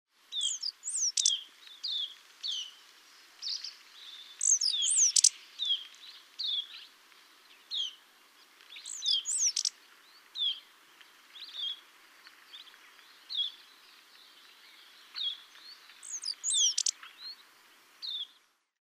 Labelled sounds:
Fiscal Flycatcher (Melaenornis silens)
- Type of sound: song
- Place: De Hoop Nature reserve, Western Cape, South Africa
- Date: 2017-09-27 11:00